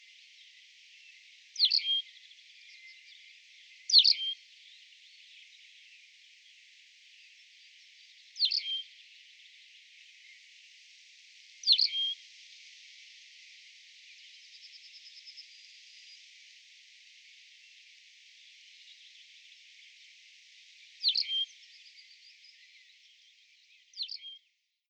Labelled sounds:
Tawny Pipit (Anthus campestris)
- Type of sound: song